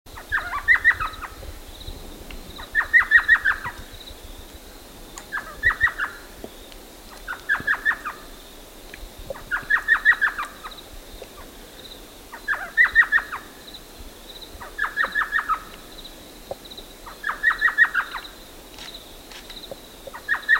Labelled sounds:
Elf Owl (Micrathene whitneyi)
- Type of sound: call
- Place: Mazatzal Mountains-FR 422/Pine Mountain, Maricopa County, Arizona, United States
- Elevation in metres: 1600
- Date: 2014-05-29 19:59